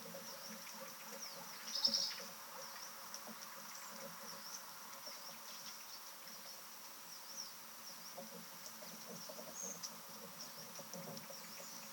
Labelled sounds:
Yellow-browed Warbler (Phylloscopus inornatus)
- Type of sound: call
- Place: Armorique Natural Regional Park (near Ouessant), Finistère, Bretagne, France
- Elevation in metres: 30
- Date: 2021-11-11 08:00